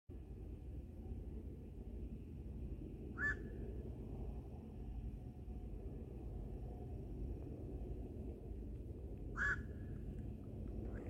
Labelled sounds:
Black-crowned Night Heron (Nycticorax nycticorax)
- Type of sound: nocturnal flight call
- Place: Broadland (near Strumpshaw), Norfolk, England, United Kingdom
- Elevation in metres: 3
- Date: 2021-07-29 21:30
- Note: Calling bird as it flew east a couple of meters above tree-top height. Very low light at 9:30pm, so difficult to age the bird on silhouetted views